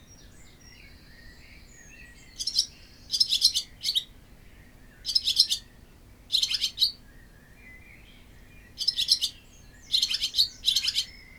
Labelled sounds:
Barn Swallow (Hirundo rustica)
- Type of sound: song